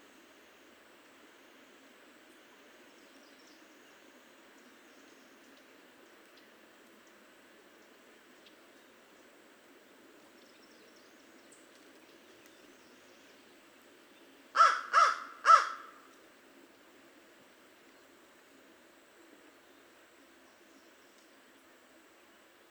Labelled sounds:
American Crow (Corvus brachyrhynchos)
- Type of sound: call